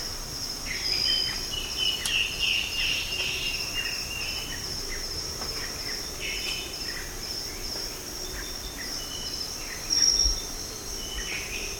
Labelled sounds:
Black-headed Antbird (Percnostola rufifrons)